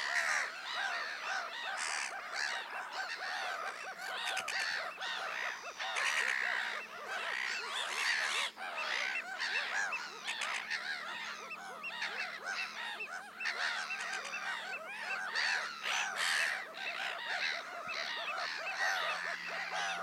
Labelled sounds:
Black-headed Gull (Chroicocephalus ridibundus)
- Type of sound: call